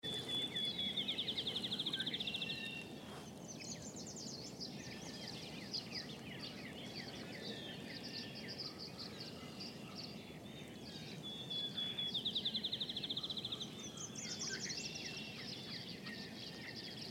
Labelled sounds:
Field Sparrow (Spizella pusilla)
- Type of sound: song
- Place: Lansing, Tompkins County, New York, United States
- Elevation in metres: 120
- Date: 2020-05-06 08:30
- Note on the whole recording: The song was bit weird, but initial was perfect. The bird was singing from a top of a tree. Probably on migration as the bird was not found after three days